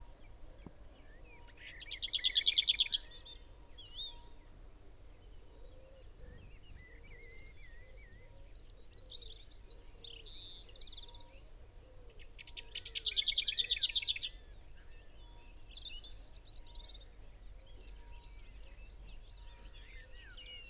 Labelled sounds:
Lesser Whitethroat (Curruca curruca)
- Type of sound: song
- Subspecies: curruca
- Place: Ryedale District (near Helperthorpe), North Yorkshire, England, United Kingdom
- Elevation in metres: 80
- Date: 2023-05-14 05:21